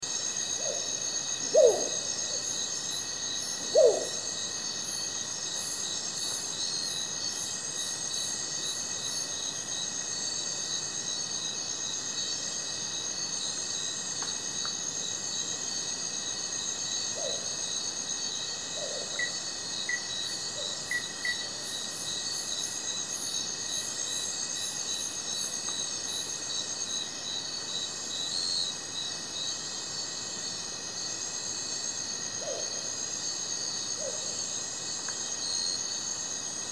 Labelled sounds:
Mottled Owl (Strix virgata)
- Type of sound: song
- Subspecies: centralis
- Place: Rancho Naturalista, Cartago, Costa Rica
- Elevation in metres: 950
- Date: 2019-02-17